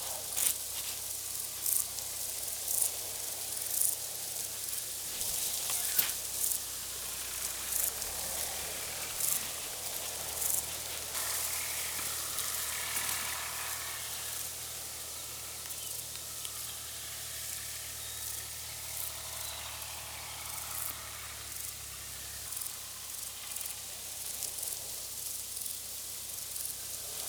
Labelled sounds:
Common Straw Grasshopper (Euchorthippus declivus)
- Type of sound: calling song
- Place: Arrondissement du Vigan (near Campestre-et-Luc), Gard, Occitanie, France
- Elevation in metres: 800
- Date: 2023-07-09 10:00